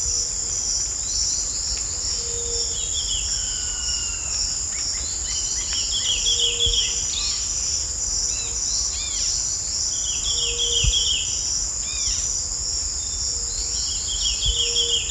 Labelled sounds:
Lemon-chested Greenlet (Hylophilus thoracicus)
- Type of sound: song